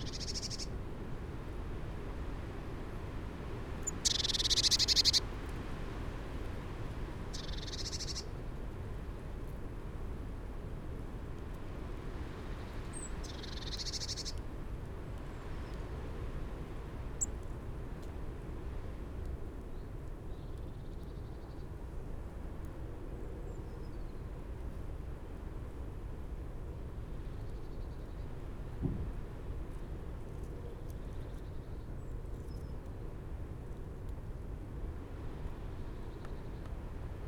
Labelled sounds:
Eurasian Blue Tit (Cyanistes caeruleus)
- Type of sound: call